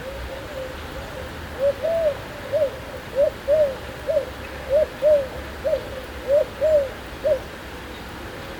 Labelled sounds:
Eurasian Collared Dove (Streptopelia decaocto)
- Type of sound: song
- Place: Genova, Città Metropolitana di Genova, Liguria, Italy
- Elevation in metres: 10
- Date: 2020-11-15 07:41